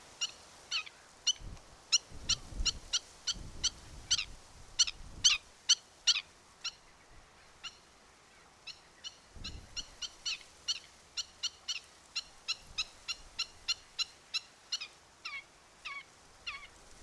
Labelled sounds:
Black-winged Stilt (Himantopus himantopus)
- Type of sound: alarm call, call
- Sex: female, male
- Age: adult
- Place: Arrondissement de la Rochelle (near Ars-en-Ré), Charente-Maritime, Nouvelle-Aquitaine, France
- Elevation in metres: 0
- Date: 2023-06-14 12:00
- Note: Call of a couple in flight near the nest